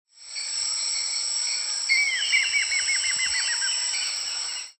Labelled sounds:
Buff-throated Woodcreeper (Xiphorhynchus guttatus)
- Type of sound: call
- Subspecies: guttatoides
- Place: La Selva lodge, Napo, Ecuador
- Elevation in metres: 260
- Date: 1992-12-23 16:30